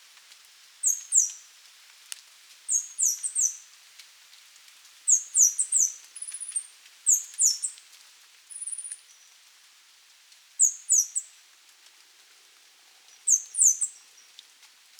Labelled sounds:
Olive Finch (Arremon castaneiceps)
- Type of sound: song